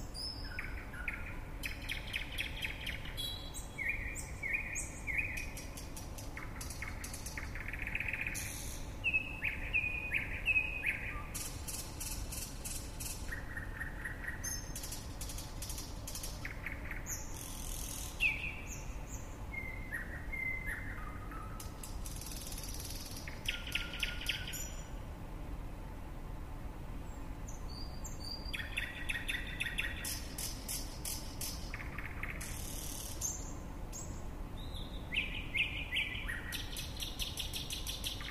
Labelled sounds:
Thrush Nightingale (Luscinia luscinia)
- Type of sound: song